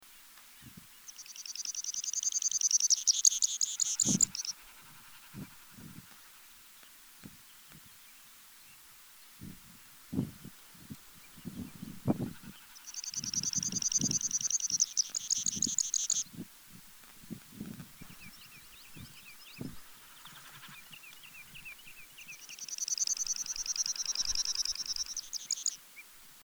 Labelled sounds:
Pechora Pipit (Anthus gustavi)
- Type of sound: song
- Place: Ugolnye Kopi, Anadyrskiy rayon, Chukotskiy, Russian Federation
- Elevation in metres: 20
- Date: 2020-06-01 07:00